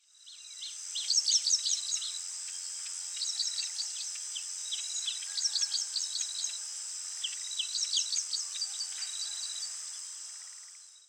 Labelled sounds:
Paddyfield Pipit (Anthus rufulus)
- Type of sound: song
- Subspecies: rufulus
- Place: Nong Khamsen wetland, Vientiane Prefecture, Laos
- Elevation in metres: 170
- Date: 2022-02-02 07:45